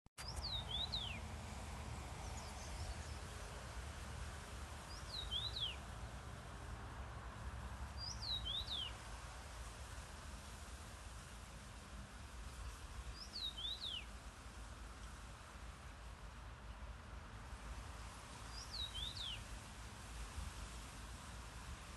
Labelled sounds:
Common Rosefinch (Carpodacus erythrinus)
- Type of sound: song
- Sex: male
- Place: Køge, Køge Municipality, Region Zealand, Denmark
- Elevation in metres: 0
- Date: 2023-06-07 12:30